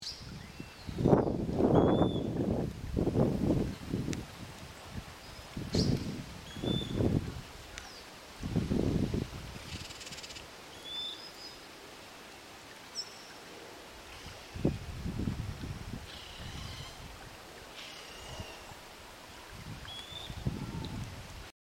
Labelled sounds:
Western Wood Pewee (Contopus sordidulus)
- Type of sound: call
- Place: Río Yeguare at Zamorano University campus, San Antonio de Oriente, Francisco Morazan, Honduras
- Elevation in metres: 750
- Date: 2014-09-07 17:00
- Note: Bird was calling from a dead branch near ground in a cleared area by the edge of the river. Photos were taken